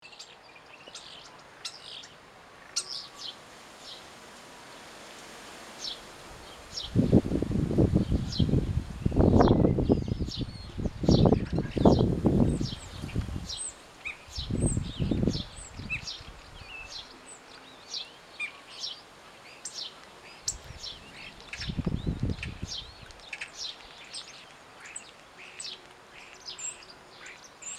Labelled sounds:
Common Starling (Sturnus vulgaris)
- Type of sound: song
- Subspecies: vulgaris
- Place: Toky, Pidvolochys'kyi district, Ternopil's'ka oblast, Ukraine
- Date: 2022-05-16 18:46